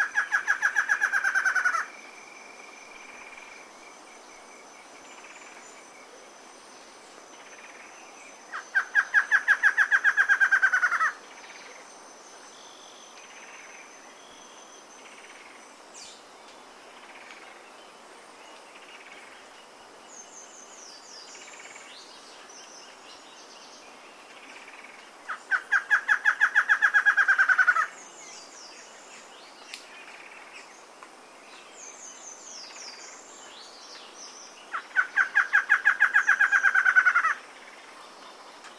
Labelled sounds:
Bar-crested Antshrike (Thamnophilus multistriatus)
- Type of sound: song